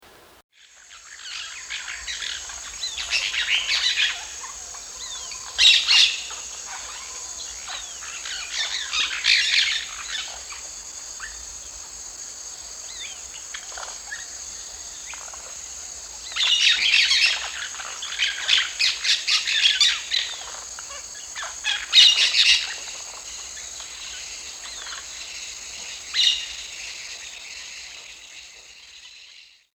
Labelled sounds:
Tui Parakeet (Brotogeris sanctithomae)
- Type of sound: song
- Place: Madre Selva, Loreto, Peru
- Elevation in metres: 100